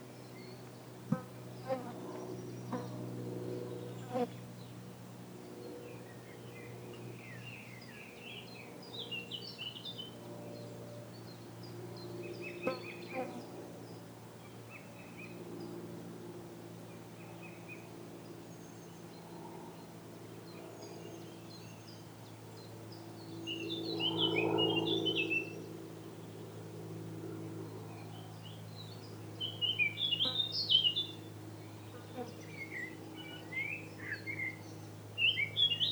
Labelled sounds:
Eurasian Blackcap (Sylvia atricapilla)
- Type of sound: song